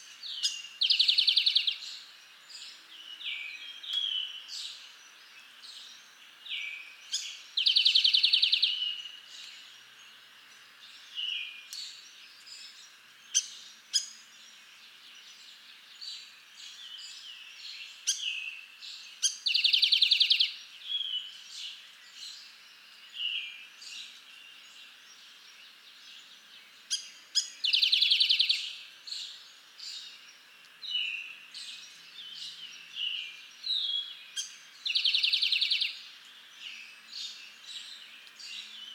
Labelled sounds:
Canyon Towhee (Melozone fusca)
- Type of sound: song